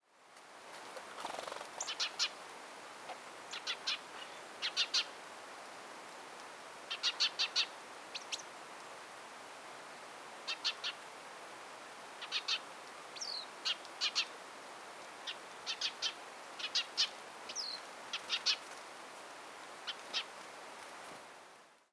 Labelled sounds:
Eurasian Tree Sparrow (Passer montanus)
- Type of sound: call
- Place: Järveküla, Viljandi Parish, Viljandi maakond, Estonia
- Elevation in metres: 50
- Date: 2024-01-20 10:30
- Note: "Dva-dva-dva" calls